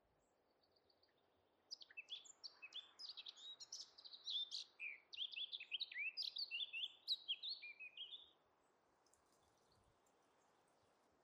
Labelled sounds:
Eurasian Blackcap (Sylvia atricapilla)
- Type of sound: song